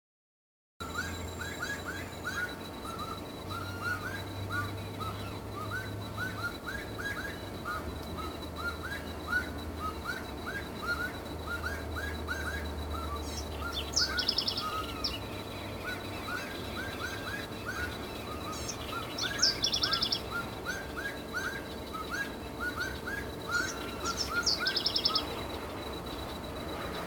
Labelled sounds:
Slaty-breasted Wood Rail (Aramides saracura)
- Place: Itajaí, Itajaí, Santa Catarina, Brazil
- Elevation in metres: 20
- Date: 2015-07-29 18:55